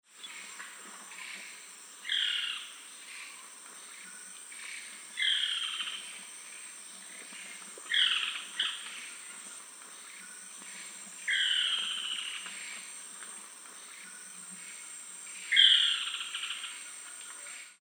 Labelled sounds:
Collared Trogon (Trogon collaris)
- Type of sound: alarm call
- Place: Peru ARCC, Madre de Dios, Peru
- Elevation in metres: 240
- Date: 2013-02-27 10:31